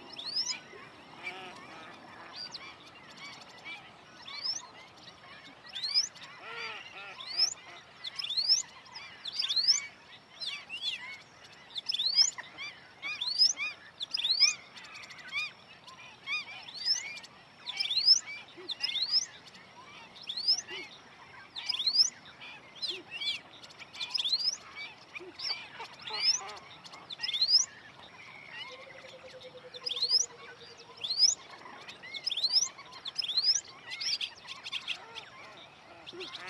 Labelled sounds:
White-throated Swallow (Hirundo albigularis)
- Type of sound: call